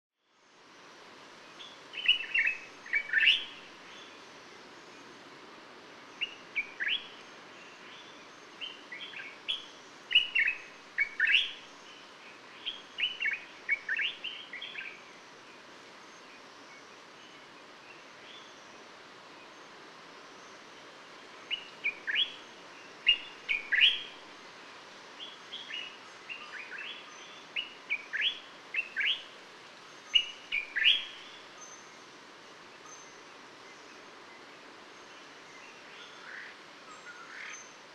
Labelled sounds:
Common Bulbul (Pycnonotus barbatus)
- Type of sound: song
- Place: Serrekunda, Kanifing Municipal Council, Banjul, Gambia
- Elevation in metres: 0
- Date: 2018-06-17 06:00
- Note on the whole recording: At dawn. Bird not seen